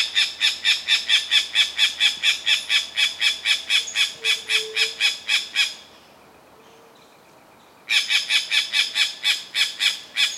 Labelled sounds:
Green Jay (Cyanocorax luxuosus)